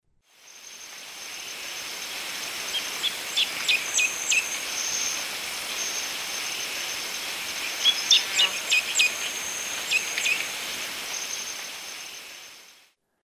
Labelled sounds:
Tiny Hawk (Accipiter superciliosus)
- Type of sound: call
- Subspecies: fontainieri
- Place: Esmeraldas: Reserva Jatun Sacha de Bilsa, Ecuador
- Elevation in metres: 600
- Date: 1998-10-01